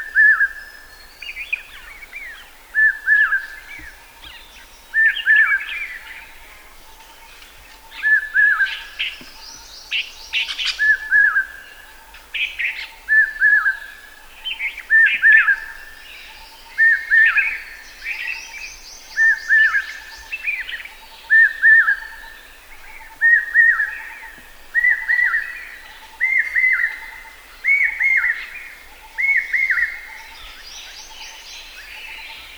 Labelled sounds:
Large Hawk-Cuckoo (Hierococcyx sparverioides)
- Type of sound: song